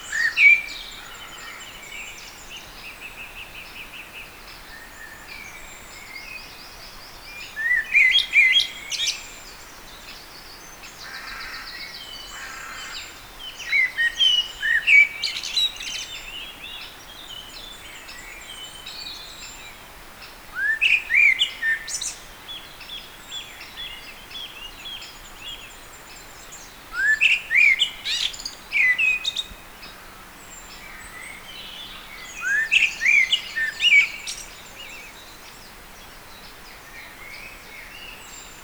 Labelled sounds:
Common Blackbird (Turdus merula)
- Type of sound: song